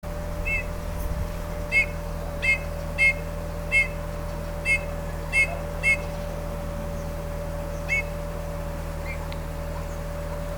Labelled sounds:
Eurasian Bullfinch (Pyrrhula pyrrhula)
- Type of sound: call
- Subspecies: pyrrhula
- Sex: male
- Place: Cheboksary, gorod Cheboksary, Chuvashskaya Respublika, Russian Federation
- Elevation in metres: 70
- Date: 2014-03-01 14:30
- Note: Eurasian trumpet Bullfinch: 2 - type calls - social contact used only over long distances: NICOLA (1959)